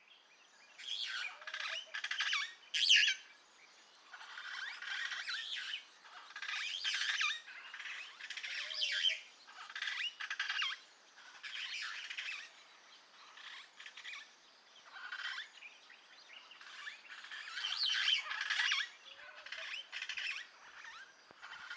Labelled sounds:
Long-tailed Glossy Starling (Lamprotornis caudatus)
- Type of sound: song
- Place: Diakhanor, Palmarin, Fatick, Senegal
- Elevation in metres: 2
- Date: 2017-09-03 07:30